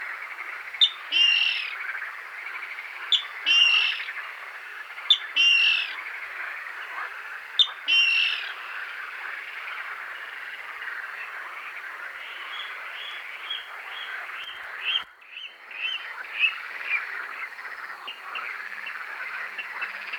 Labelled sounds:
Water Rail (Rallus aquaticus)
- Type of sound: call